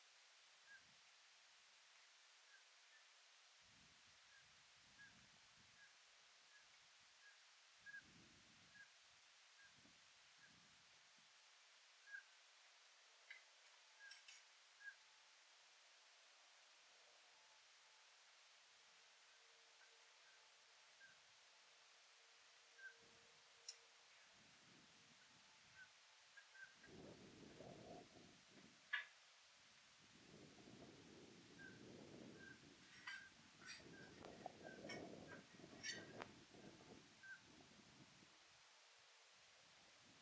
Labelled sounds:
Common Scoter (Melanitta nigra)
- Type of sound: nocturnal flight call
- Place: Augan, Morbihan, Bretagne, France
- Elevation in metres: 90
- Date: 2020-03-28 02:00